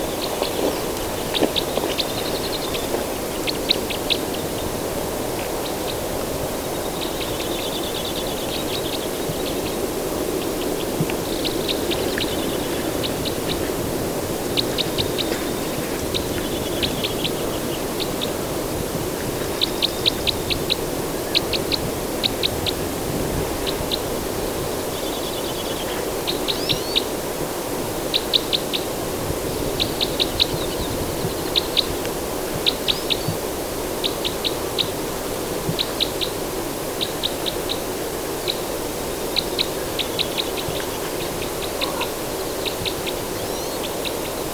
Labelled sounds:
Red Crossbill (Loxia curvirostra)
- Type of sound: flight call
- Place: Watch Lake Road, near Lone Butte, Cariboo, British Columbia, Canada
- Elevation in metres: 1100
- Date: 2019-04-01 13:12
- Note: Recorded in an area with Douglas fir, a clearing, and in an area that had been logged within the last decade or so. Equpment: Sony PCM-M10 recorder, a Sennheiser ME62 microphone, and a Telinga 22 inch parabolic dish hand-held